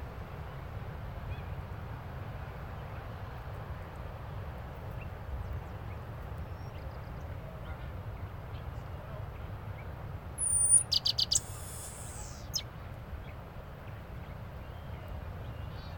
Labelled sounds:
Grey Warbler-Finch (Certhidea fusca)
- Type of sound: song